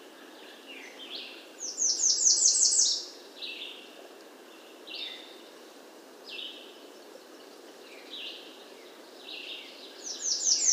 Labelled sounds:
American Redstart (Setophaga ruticilla)
- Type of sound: song